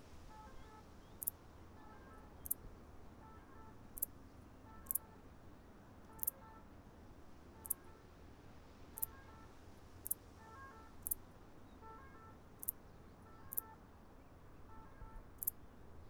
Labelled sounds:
Perez's Saddle Bush-cricke (Parasteropleurus perezii)
- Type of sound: calling song